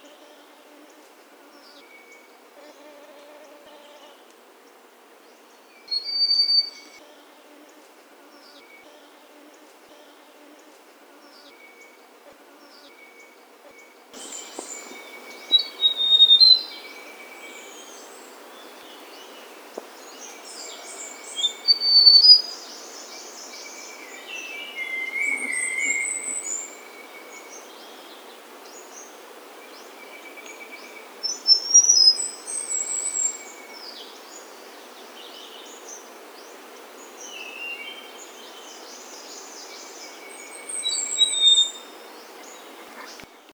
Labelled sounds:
Mountain Tailorbird (Phyllergates cucullatus)
- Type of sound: song